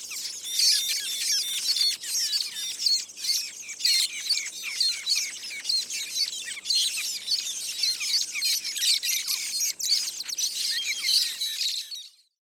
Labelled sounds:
Metallic Starling (Aplonis metallica)
- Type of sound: call